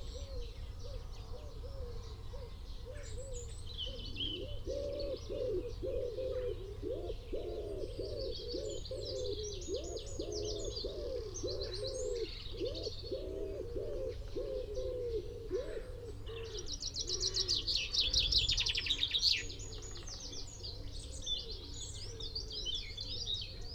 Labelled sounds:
Common Chaffinch (Fringilla coelebs)
- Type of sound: song